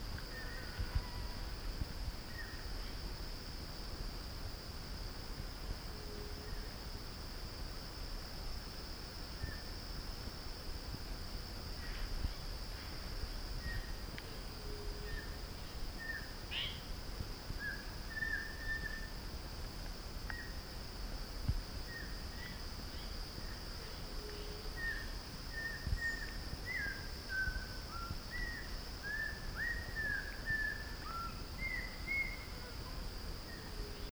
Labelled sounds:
Audubon's Oriole (Icterus graduacauda)